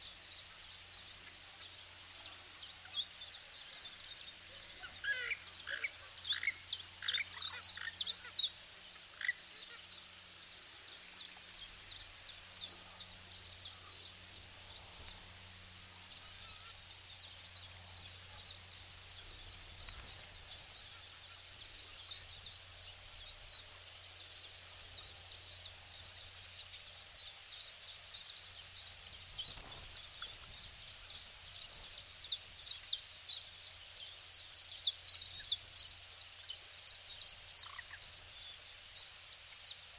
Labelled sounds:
Common Chiffchaff (Phylloscopus collybita)